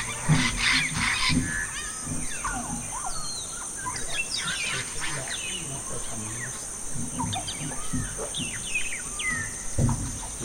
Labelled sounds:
Grey Parrot (Psittacus erithacus)
- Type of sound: song